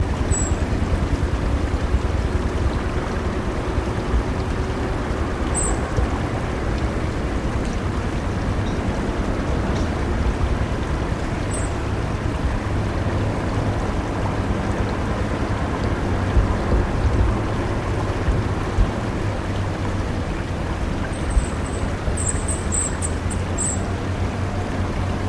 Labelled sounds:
Red-breasted Pygmy Parrot (Micropsitta bruijnii)
- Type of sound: call, flight call
- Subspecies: bruijnii
- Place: Tembagapura, Freeport, Papua, Indonesia
- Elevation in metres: 2400
- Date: 1997-02-05 07:50